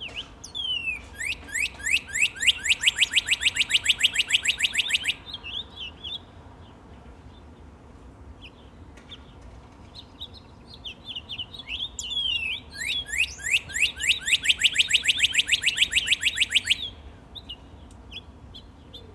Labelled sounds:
Northern Cardinal (Cardinalis cardinalis)
- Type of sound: song